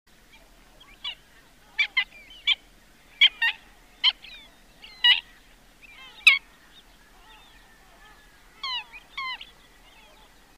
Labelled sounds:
Black-winged Stilt (Himantopus himantopus)
- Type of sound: call
- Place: salinas de bonanza, sanlúcar de barrameda, cádiz, andalucía, Spain
- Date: 2016-08-07